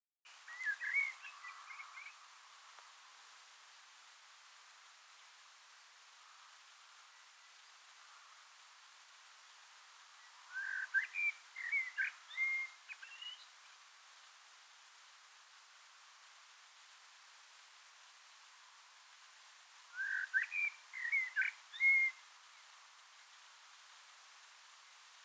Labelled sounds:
Common Blackbird (Turdus merula)
- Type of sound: song
- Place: Laire, Doubs, Franche-Comté, France
- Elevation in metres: 380
- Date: 2015-05-02 16:30
- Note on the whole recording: enregistrement à environ 4 m de l'oiseau, posé dans un buisson près d'une pâture